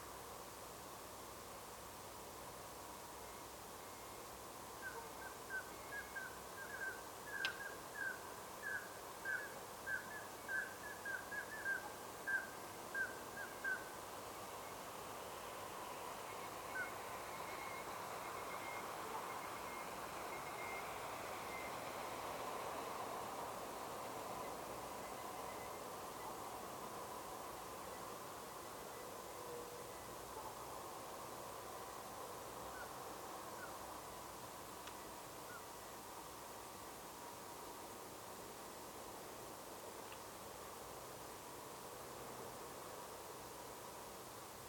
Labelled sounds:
Common Scoter (Melanitta nigra)
- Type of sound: flight call, nocturnal flight call
- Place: Chesterton, Cambridge, United Kingdom
- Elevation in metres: 10
- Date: 2020-03-26 02:13
- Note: Characteristic flight call (peeps) of Common Scoter and also presumed long whistles also Common Scoter